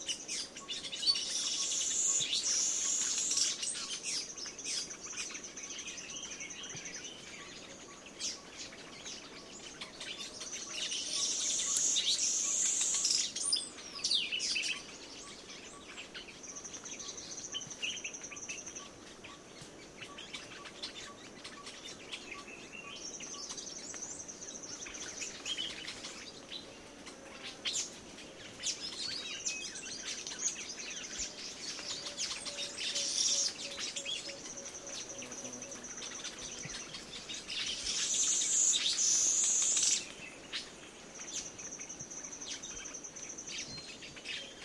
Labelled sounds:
Vieillot's Black Weaver (Ploceus nigerrimus)